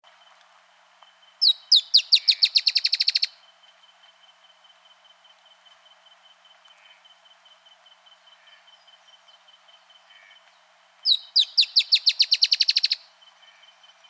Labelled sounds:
Dusky-tailed Antbird (Drymophila malura)
- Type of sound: song
- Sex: male
- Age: juvenile
- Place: Paraibuna, São Paulo, Brazil
- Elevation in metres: 750
- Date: 2020-06-09 06:30